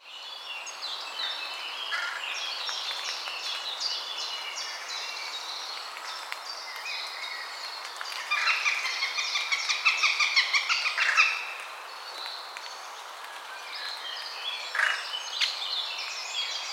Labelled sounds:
Northern Goshawk (Accipiter gentilis)
- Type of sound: call
- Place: Hesse (near Frankfurt am Main), Darmstadt, Hessen, Germany
- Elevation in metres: 140
- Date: 2017-06-10 10:00
- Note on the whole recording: nahe am Horst mit Jungvögeln. 0:39 Lahnen der Jungvögel? high pass filter used